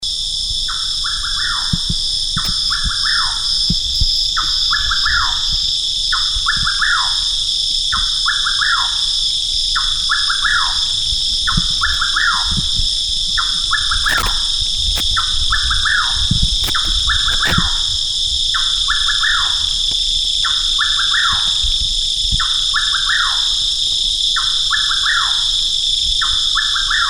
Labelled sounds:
Rufous Nightjar (Antrostomus rufus)
- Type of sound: song
- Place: Puerto Lopez, Rio Humea (meta), Colombia
- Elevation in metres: 100
- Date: 2005-10-10 08:00
- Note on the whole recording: Puerto Lopez (meta)